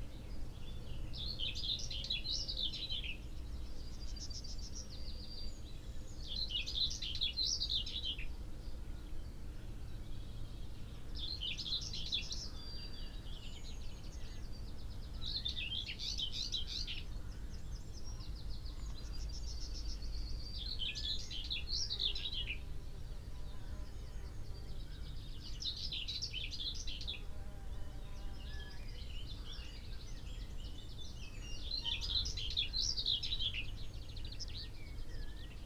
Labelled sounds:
Common Whitethroat (Curruca communis)
- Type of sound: song